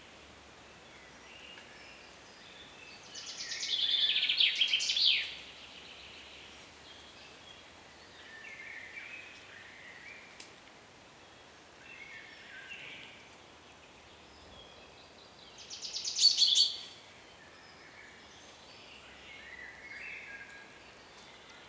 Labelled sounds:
Common Chaffinch (Fringilla coelebs)
- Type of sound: song